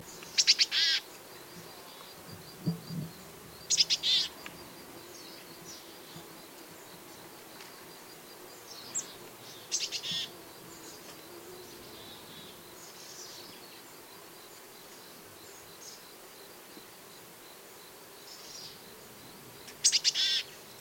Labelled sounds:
Mountain Chickadee (Poecile gambeli)
- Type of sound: call
- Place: Sunset Ridge Trail, Angeles National Forest, Los Angeles County, California, United States
- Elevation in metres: 1400
- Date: 2014-09-14 09:10
- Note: Natural vocalizations by mountain chickadees. North-facing slope in an area with canyon live oak, bigcone Douglas-fir, California bay, and chaparral. The closest bird was within about seven meters. Equipment: Olympus LS-10 with a Sennheiser ME62 microphone and a Telinga 22 inch dish. Modifications to the file: cropped. Minor note: I labelled the file name incorrectly: it should be LS101851, not LS101846